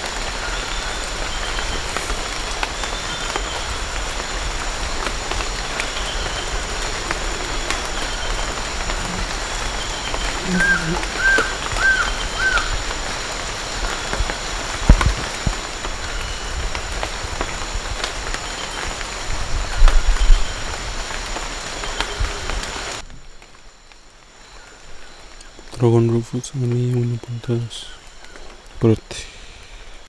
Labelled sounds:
Black-throated Trogon (Trogon rufus)
- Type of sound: song